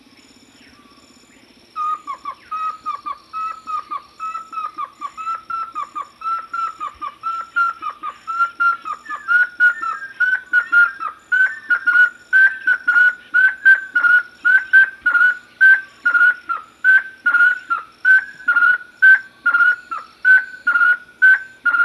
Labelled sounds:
Chestnut-headed Crake (Rufirallus castaneiceps)